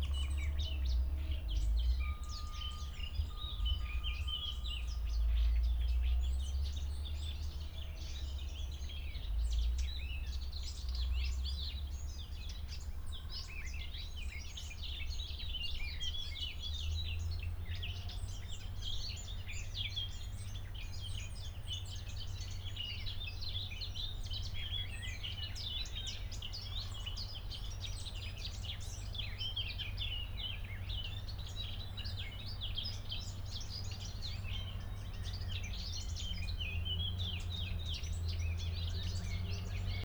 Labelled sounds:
Eurasian Blackcap (Sylvia atricapilla)